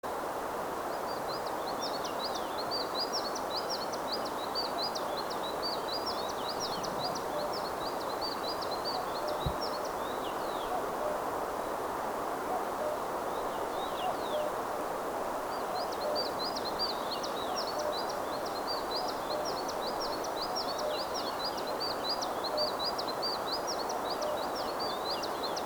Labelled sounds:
Common Chiffchaff (Phylloscopus collybita)
- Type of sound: song
- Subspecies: tristis
- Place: Momskiy Natsional'nyy Ulus, Sakha Republic, Russian Federation
- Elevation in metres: 420
- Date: 2021-06-16 21:30